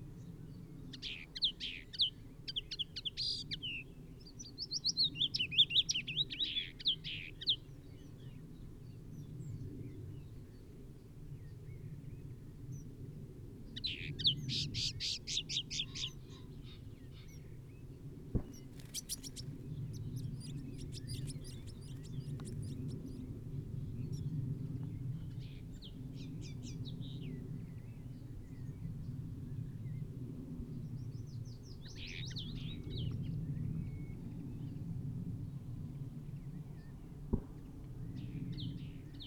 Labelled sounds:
Willow Warbler (Phylloscopus trochilus)